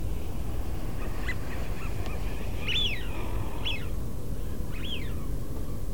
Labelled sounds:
Eurasian Wigeon (Mareca penelope)
- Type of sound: flight call, nocturnal flight call
- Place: Great Britain (near Hunmanby), North Yorkshire, England, United Kingdom
- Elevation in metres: 60
- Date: 2021-01-23 06:49